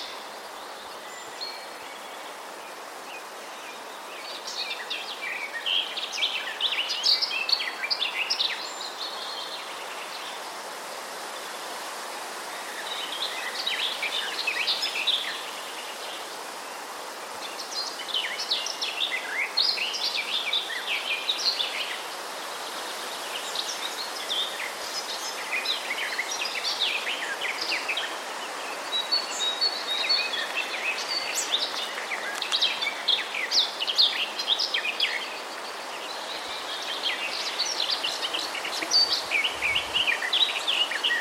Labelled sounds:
Garden Warbler (Sylvia borin)
- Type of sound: song